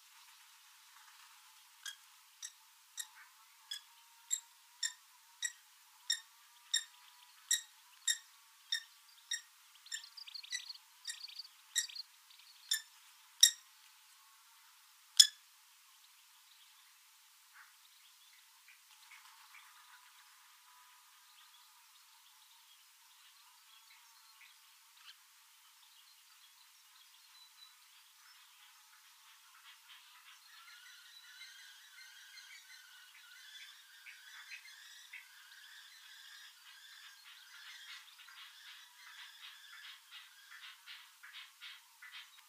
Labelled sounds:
Common Kestrel (Falco tinnunculus)